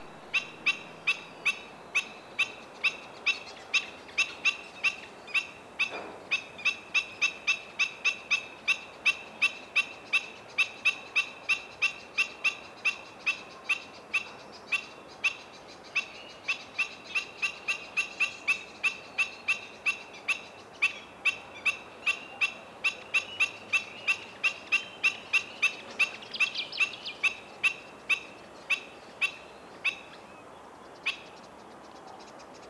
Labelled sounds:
Black-winged Stilt (Himantopus himantopus)
- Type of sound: call
- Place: Bang Pu Mai, Samut Prakan, Thailand
- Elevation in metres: 0
- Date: 2017-07-27 10:34